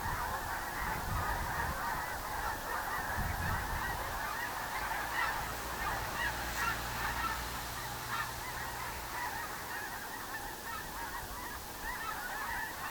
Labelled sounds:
Snow Goose (Anser caerulescens)
- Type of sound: call